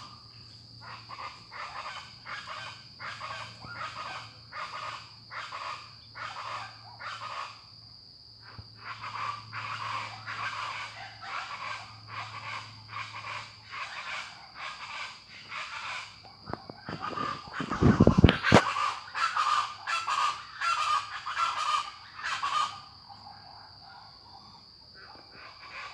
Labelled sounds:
Plain Chachalaca (Ortalis vetula)